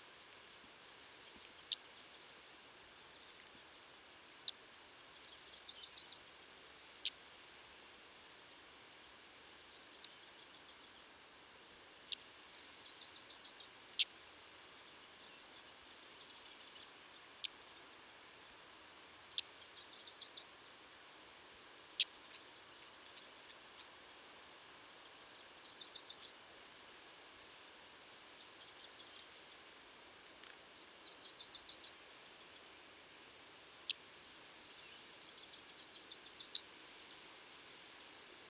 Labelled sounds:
Common Yellowthroat (Geothlypis trichas)
- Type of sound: alarm call